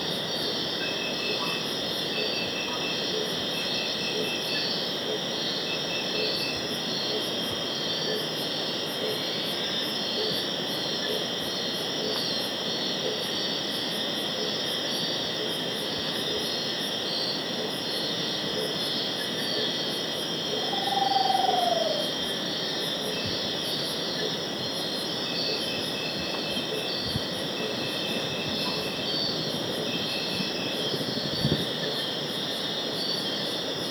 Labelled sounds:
Choco Screech Owl (Megascops centralis)
- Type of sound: song